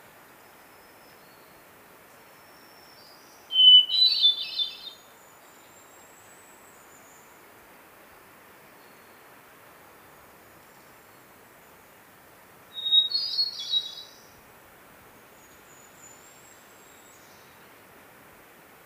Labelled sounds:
Hermit Thrush (Catharus guttatus)
- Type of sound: song